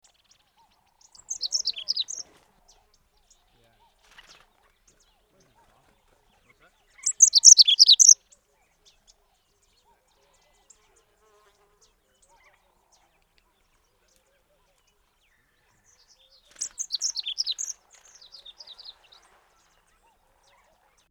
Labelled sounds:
White-bellied Canary (Crithagra dorsostriata)
- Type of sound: song
- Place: Yabello - Mega Road, 26 km south of Yabello, Ethiopia
- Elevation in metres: 1500
- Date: 2015-01-07 07:40
- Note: songs from a bird perched high up in a large bush in somewhat open thornscrub